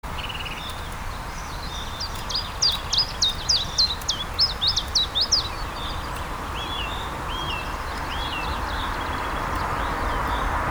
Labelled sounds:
Common Chiffchaff (Phylloscopus collybita)
- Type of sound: song
- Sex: male
- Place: Beloretskiy rayon, Respublika Bashkortostan, Russian Federation
- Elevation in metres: 440
- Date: 2016-05-07 06:30